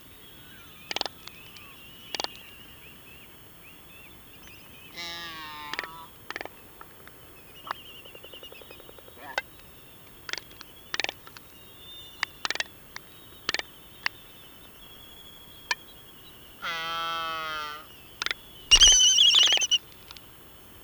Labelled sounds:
Laysan Albatross (Phoebastria immutabilis)
- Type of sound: call